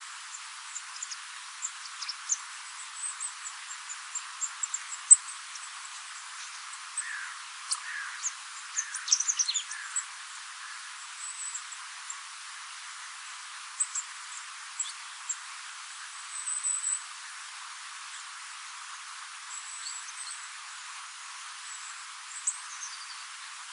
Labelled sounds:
Eurasian Blue Tit (Cyanistes caeruleus)
- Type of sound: call
- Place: Siebentischwald, Augsburg, Bavarian Swabia, Bavaria, Germany
- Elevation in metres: 500
- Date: 2014-12-16 08:00
- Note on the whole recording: in mixed forest -- sound was trapped - female(?)